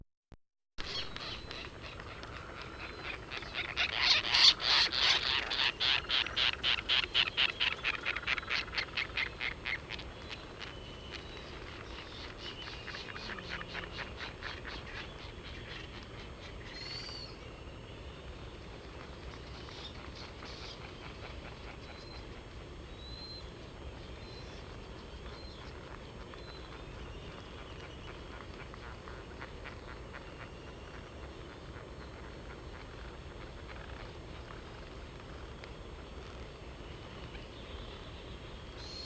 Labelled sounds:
White Tern (Gygis alba)
- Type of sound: call
- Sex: female, male
- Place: Sand Island Midway Atoll, United States
- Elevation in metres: 10
- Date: 1997-12-23 05:15
- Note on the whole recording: White tern pair ... unfiltered ... parabolic